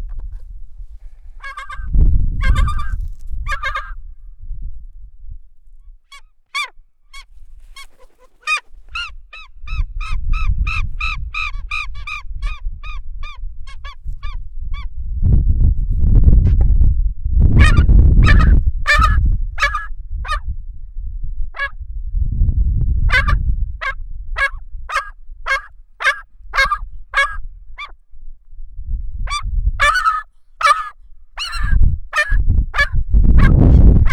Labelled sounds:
Brown Skua (Stercorarius antarcticus)